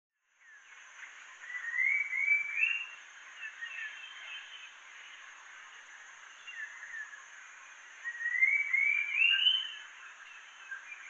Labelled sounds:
Fraser's Rufous Thrush (Stizorhina fraseri)